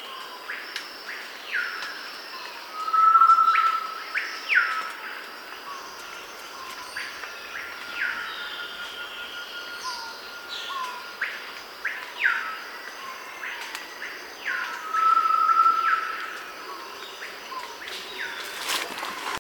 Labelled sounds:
Grey Tinamou (Tinamus tao)
- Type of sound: song